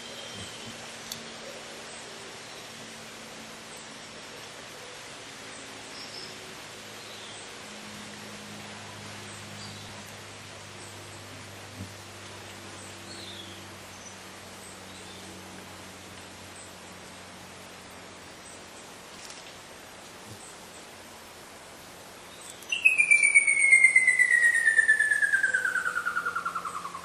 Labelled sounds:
Slaty Bristlefront (Merulaxis ater)